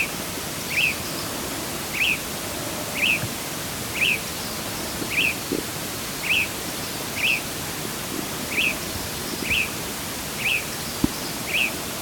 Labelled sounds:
Chilean Elaenia (Elaenia chilensis)
- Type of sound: dawnsong